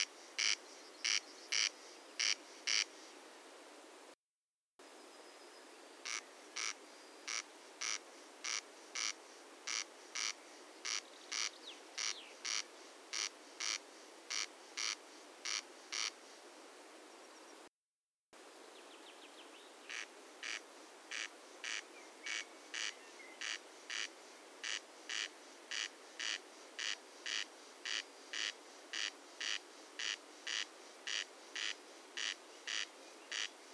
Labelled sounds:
Corn Crake (Crex crex)
- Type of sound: song